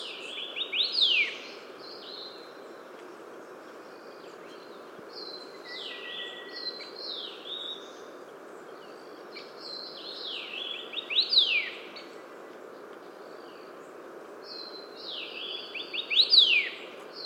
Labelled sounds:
White-eared Sibia (Heterophasia auricularis)
- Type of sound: song
- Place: Nanheng, Taiwan
- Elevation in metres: 1000
- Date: 2020-04-13 04:30